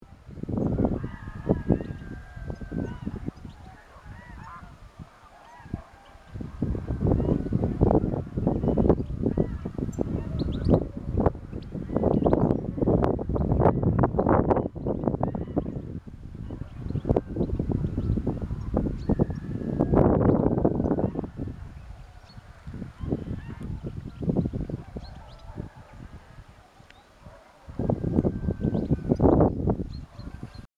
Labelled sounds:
European Goldfinch (Carduelis carduelis)
- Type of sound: call, song
- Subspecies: carduelis
- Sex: male
- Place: Toky, Pidvolochys'kyi district, Ternopil's'ka oblast, Ukraine
- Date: 2017-03-14 13:47